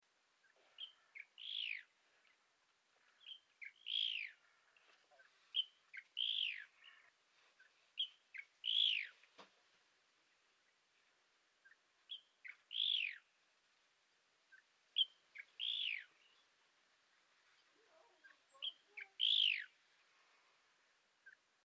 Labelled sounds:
Light-vented Bulbul (Pycnonotus sinensis)
- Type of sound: song
- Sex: male
- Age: adult
- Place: Big Jinshan Island, Shanghai, China
- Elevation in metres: 30
- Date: 2018-05-09 09:30